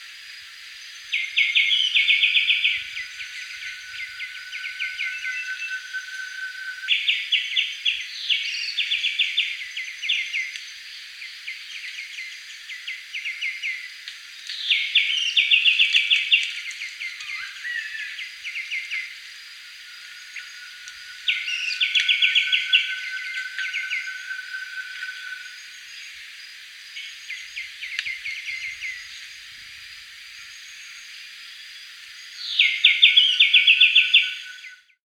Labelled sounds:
Black-capped Becard (Pachyramphus marginatus)
- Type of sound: song